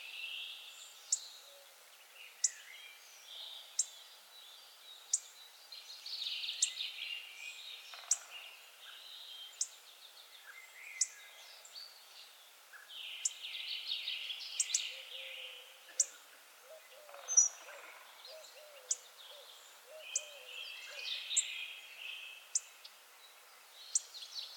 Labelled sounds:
Hawfinch (Coccothraustes coccothraustes)
- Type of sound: call
- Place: Kudowa-Zdrój, Powiat kłodzki, Dolnośląskie, Poland
- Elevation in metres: 380
- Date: 2020-03-05 6:20